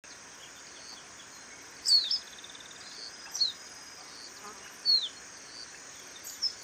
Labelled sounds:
Pearly-bellied Seedeater (Sporophila pileata)
- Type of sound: song
- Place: Piscicultura - Goiânia, Goiânia, Goiás, Brazil
- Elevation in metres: 700
- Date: 2017-12-09 08:44